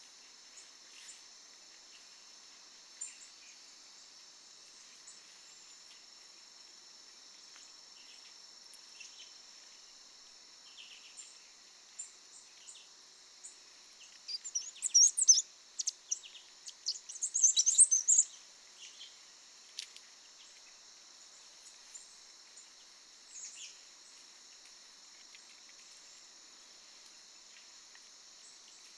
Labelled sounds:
Black-and-white Warbler (Mniotilta varia)